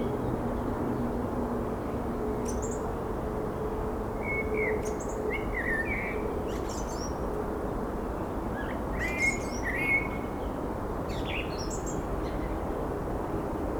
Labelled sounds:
Song Thrush (Turdus philomelos)
- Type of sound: song